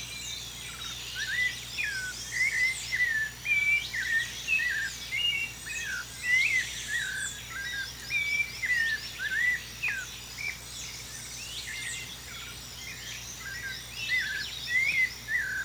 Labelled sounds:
Dagua Thrush (Turdus daguae)
- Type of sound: song